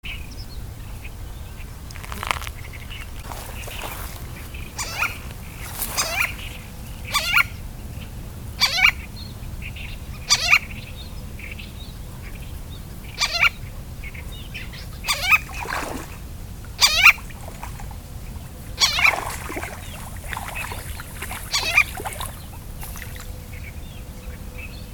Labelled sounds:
White-tailed Lapwing (Vanellus leucurus)
- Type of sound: flight call
- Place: Karaulbazar District, Bukhara Province, Uzbekistan
- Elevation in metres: 220
- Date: 2014-05-08 09:00